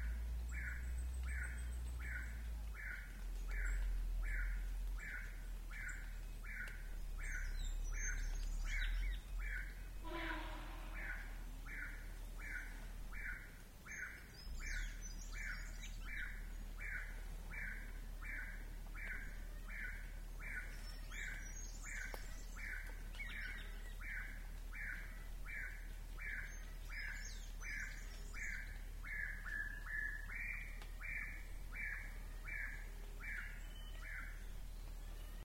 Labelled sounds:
Tawny-breasted Tinamou (Nothocercus julius)
- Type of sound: song